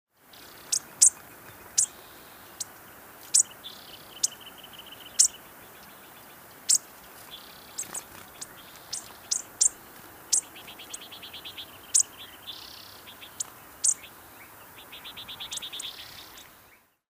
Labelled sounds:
American Bushtit (Psaltriparus minimus)
- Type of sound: call
- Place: Las Bancas-Horsethief Road (near Alpine), San Diego County, California, United States
- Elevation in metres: 700
- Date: 2017-02-10 07:03
- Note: one was at close range